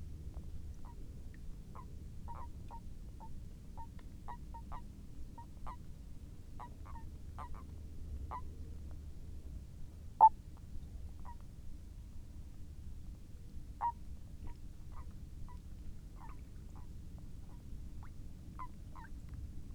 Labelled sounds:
Common Toad (Bufo bufo)
- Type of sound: advertisement call